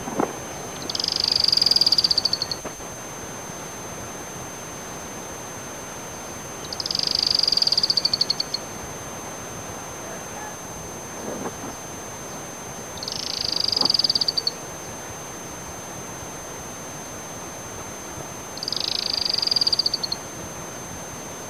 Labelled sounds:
Pale-tailed Canastero (Asthenes huancavelicae)
- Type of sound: song
- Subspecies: usheri
- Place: Aquibamba, Apurimac, Peru
- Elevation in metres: 2300
- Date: 2004-04-19 07:00
- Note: (Pale-tailed C.)